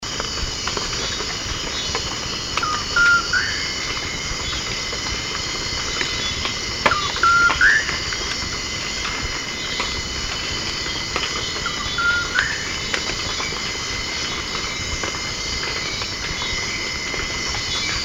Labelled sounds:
Choco Poorwill (Nyctiphrynus rosenbergi)
- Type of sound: call, song
- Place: Esmeraldas: 18.5 road km NNW Alto Tambo, Ecuador
- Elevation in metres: 450
- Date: 1992-02-16 19:00